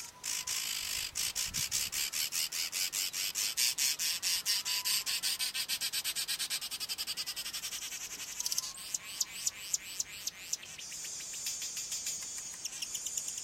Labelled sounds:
Cape Weaver (Ploceus capensis)
- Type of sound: song